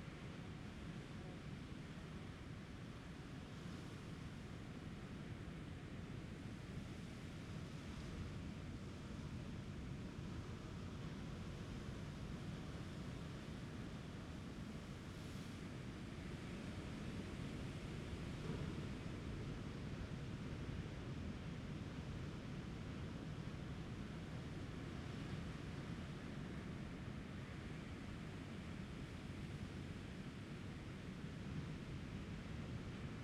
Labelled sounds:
Grey Petrel (Procellaria cinerea)
- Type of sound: song